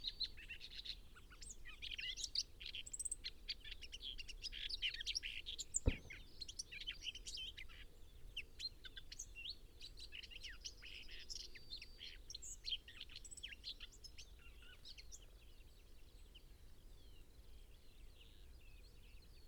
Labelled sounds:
Common Whitethroat (Curruca communis)
- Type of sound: song, subsong
- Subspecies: communis
- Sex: male
- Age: adult
- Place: Ryedale District (near Helperthorpe), North Yorkshire, England, United Kingdom
- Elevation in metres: 80
- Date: 2020-07-12 07:41